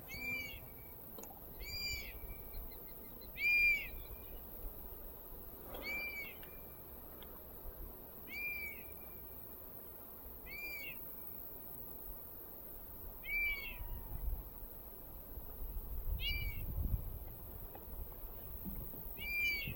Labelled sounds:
European Honey Buzzard (Pernis apivorus)
- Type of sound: flight call
- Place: Braniewo, braniewski, warmińsko-mazurskie, Poland
- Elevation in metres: 50
- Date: 2015-07-14 12:00
- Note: No significant modification of the recording, just cut off some camera shutter sound. Habitat - open meadows on a forest enclave. 3 birds flying together